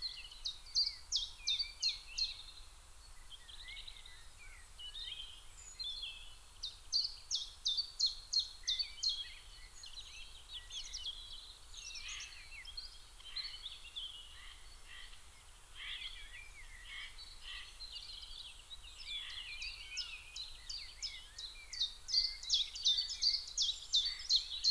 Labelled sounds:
Common Chiffchaff (Phylloscopus collybita)
- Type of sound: song